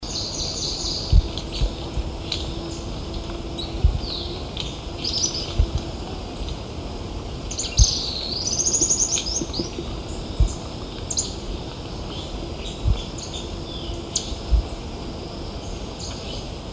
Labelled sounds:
Marble-faced Bristle Tyrant (Pogonotriccus ophthalmicus)
- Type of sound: song
- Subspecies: ophthalmicus
- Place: Morona-Santiago: w-slope Cord. de Cutucú, Ecuador
- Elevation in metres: 1360
- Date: 2002-08-24 10:40